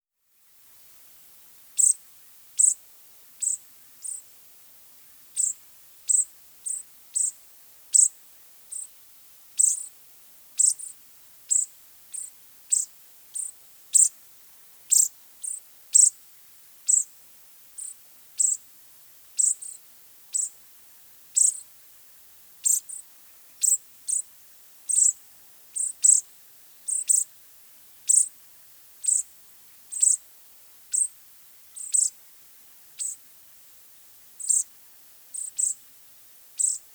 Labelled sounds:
Grasshopper Sparrow (Ammodramus savannarum)
- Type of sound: begging call
- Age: juvenile
- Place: Proctor Valley Rd, San Diego County, California, United States
- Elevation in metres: 170
- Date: 2023-05-31 07:18
- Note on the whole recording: two making begging calls, one hidden and the other perched in the open (full-size juvenile)